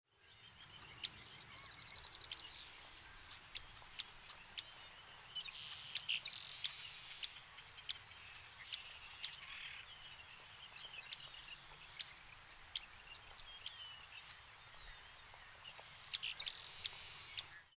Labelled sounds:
Seaside Sparrow (Ammospiza maritima)
- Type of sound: call
- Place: Moore's Beach, Delmont, NJ, United States
- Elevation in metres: 0
- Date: 2022-06-03 08:30